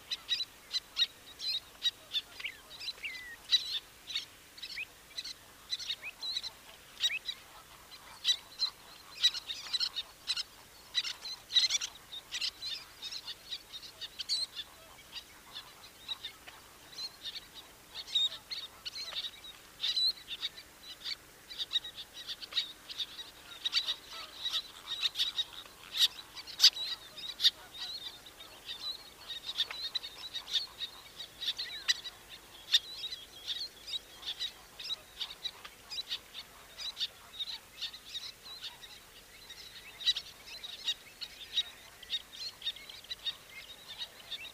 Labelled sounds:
Little Tern (Sternula albifrons)